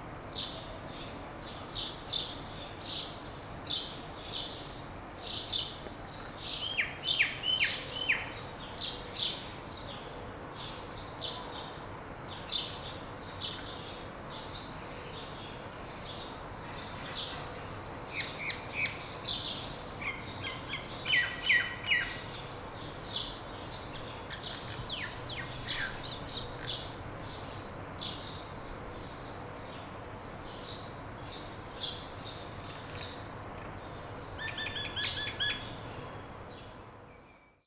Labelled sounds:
Common Myna (Acridotheres tristis)
- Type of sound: song